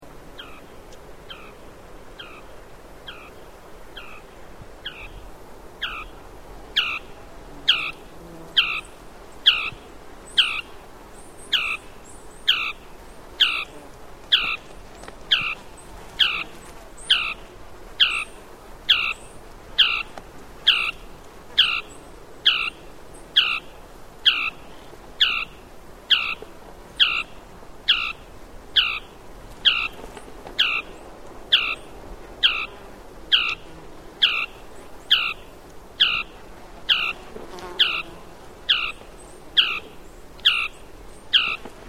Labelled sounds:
Puna Tapaculo (Scytalopus simonsi)
- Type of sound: song
- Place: Río Milluni low camp, near Titi Amaya; Inquisivi, La Paz, Bolivia
- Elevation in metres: 3100
- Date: 1993-11-20 8:00